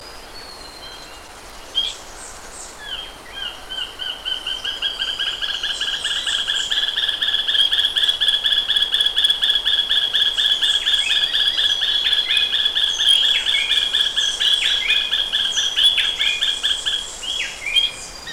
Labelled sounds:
Merida Tapaculo (Scytalopus meridanus)
- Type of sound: song
- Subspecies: fuscicauda
- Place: Dinira National Park, Lara, Venezuela
- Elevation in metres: 2400
- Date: 2000-07-23 09:00
- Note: ID certainty 100%. (Archiv. tape 111 side B track 21 seq. A)